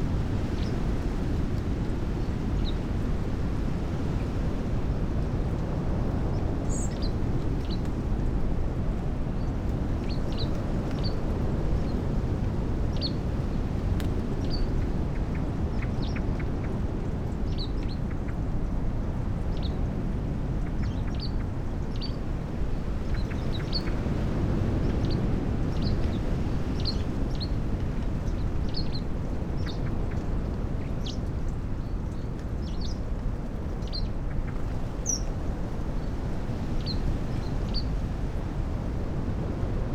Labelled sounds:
Eurasian Tree Sparrow (Passer montanus)